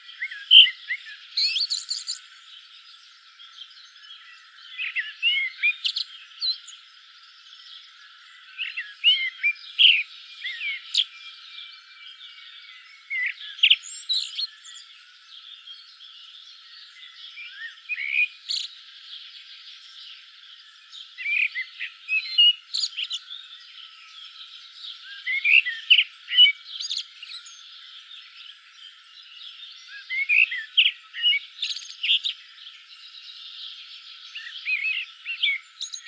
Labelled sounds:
Common Blackbird (Turdus merula)
- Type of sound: song